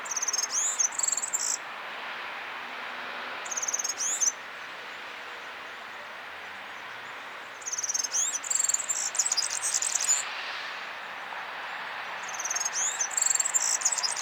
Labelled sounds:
European Serin (Serinus serinus)
- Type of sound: song